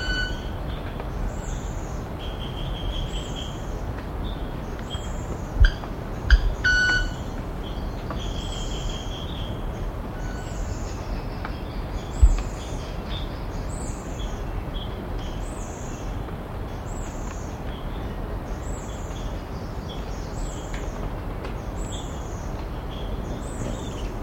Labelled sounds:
Club-winged Manakin (Machaeropterus deliciosus)